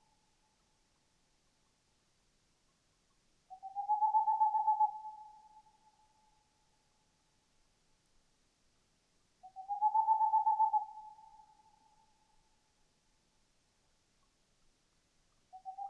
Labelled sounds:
Boreal Owl (Aegolius funereus)
- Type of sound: song